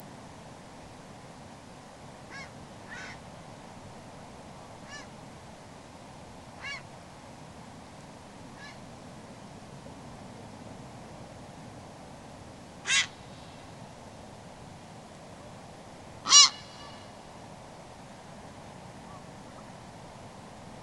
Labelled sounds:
Grey Heron (Ardea cinerea)
- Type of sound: nocturnal flight call
- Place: Ireland (near Ballyvoge), Cork, County Cork, Ireland
- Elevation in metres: 50
- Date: 2021-09-17 03:00